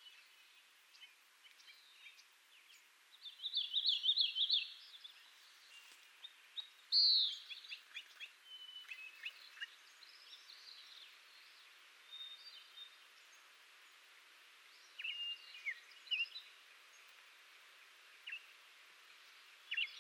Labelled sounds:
Hepatic Tanager (Piranga hepatica)
- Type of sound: call